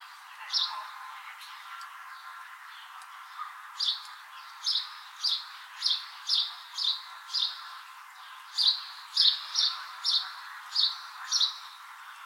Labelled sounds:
House Sparrow (Passer domesticus)
- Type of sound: call, song
- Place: Augsburg, Vogelmauer 13, Germany
- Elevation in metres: 480
- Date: 2015-03-20 12:30
- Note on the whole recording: In my backhouse - neighberhoods garden